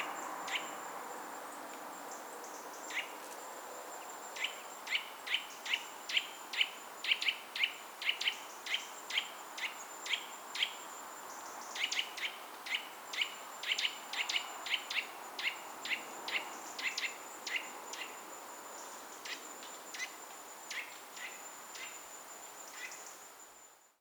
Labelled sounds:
Eurasian Nuthatch (Sitta europaea)
- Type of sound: call